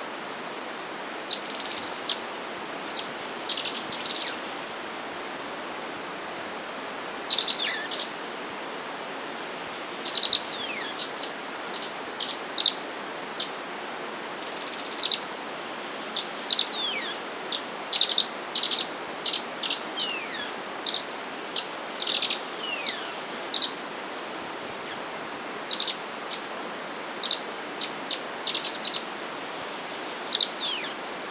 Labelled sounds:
Spot-winged Antbird (Myrmelastes leucostigma)